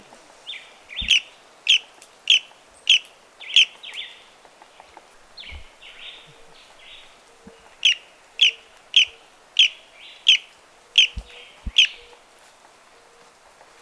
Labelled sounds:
Broad-billed Tody (Todus subulatus)
- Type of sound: song
- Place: La Placa, Independencia, Dominican Republic
- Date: 2012-03-18